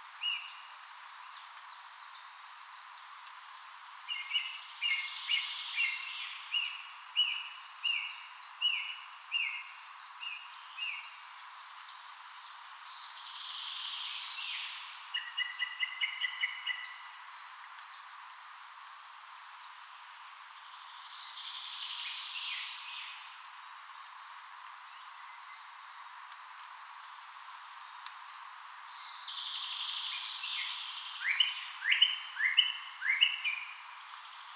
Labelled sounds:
European Robin (Erithacus rubecula)
- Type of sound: begging call